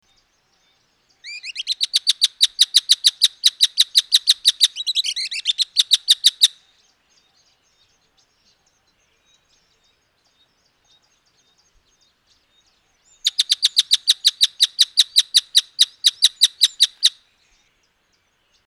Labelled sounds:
Grey-headed Kingfisher (Halcyon leucocephala)
- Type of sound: call, song
- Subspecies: leucocephala
- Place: Gibe Gorge, Ethiopia
- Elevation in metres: 1600
- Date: 2015-01-12 08:30
- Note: song? and call from the same bird as in XC268607, in response to playback